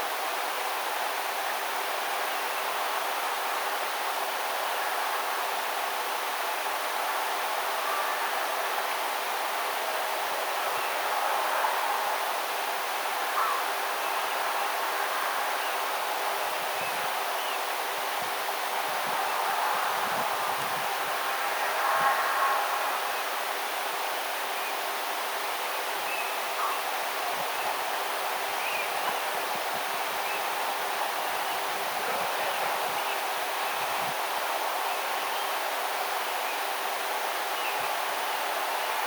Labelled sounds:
Eurasian Bittern (Botaurus stellaris)
- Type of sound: nocturnal flight call